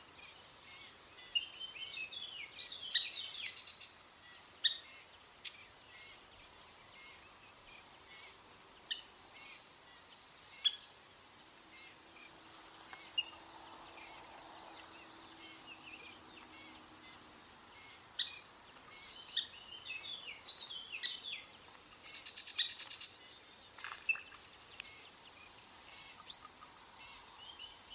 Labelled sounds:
Water Rail (Rallus aquaticus)
- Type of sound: alarm call